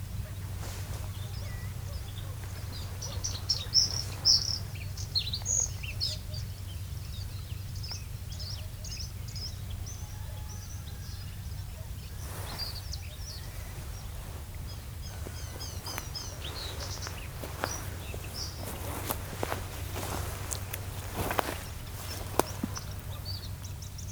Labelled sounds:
Bluethroat (Luscinia svecica)
- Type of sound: song